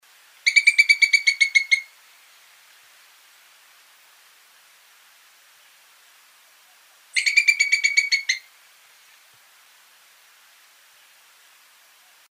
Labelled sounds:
White-eyed Tody-Tyrant (Hemitriccus zosterops)
- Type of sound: call
- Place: Quebrada Mishquiyacu, Moyobamba, Peru
- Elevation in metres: 1600
- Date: 2010-12-24